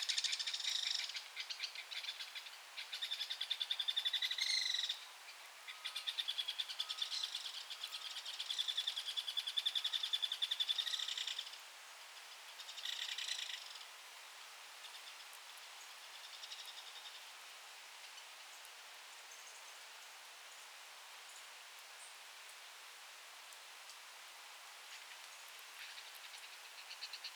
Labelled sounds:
Belted Kingfisher (Megaceryle alcyon)